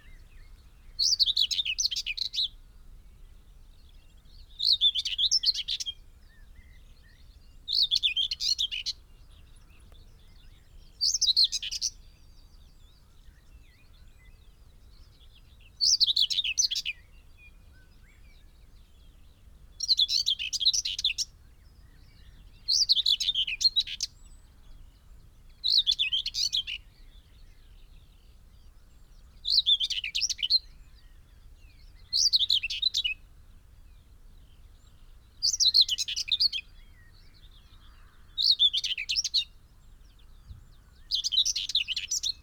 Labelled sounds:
Common Whitethroat (Curruca communis)
- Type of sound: song